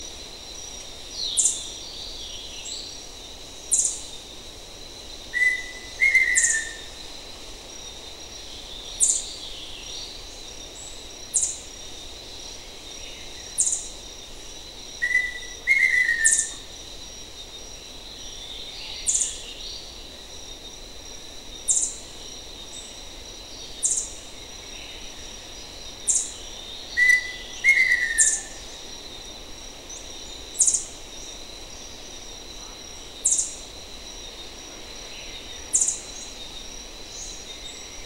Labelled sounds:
Scissor-tailed Hummingbird (Hylonympha macrocerca)
- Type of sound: song
- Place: Cerro Humo, Sucre 600 -, Venezuela
- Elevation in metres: 900
- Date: 2003-07-30 09:00